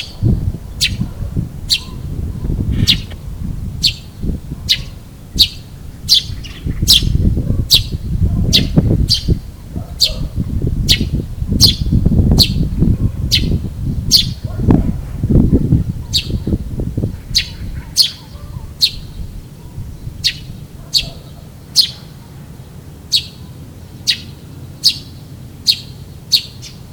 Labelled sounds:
Eurasian Tree Sparrow (Passer montanus)